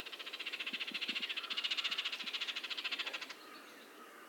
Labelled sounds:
Baltimore Oriole (Icterus galbula)
- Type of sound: call
- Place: Manomet Bird Observatory, Manomet, Plymouth County, Massachusetts, United States
- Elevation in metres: 20
- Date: 2010-05-10